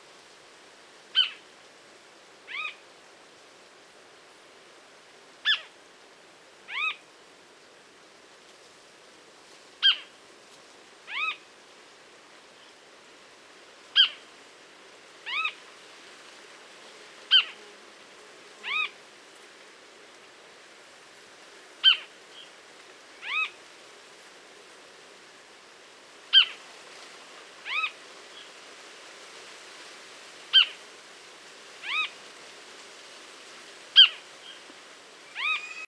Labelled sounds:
Plain-crowned Spinetail (Synallaxis gujanensis)
- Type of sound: song